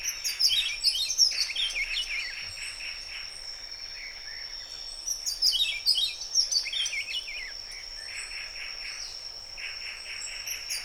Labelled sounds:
Buff-throated Saltator (Saltator maximus)
- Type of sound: song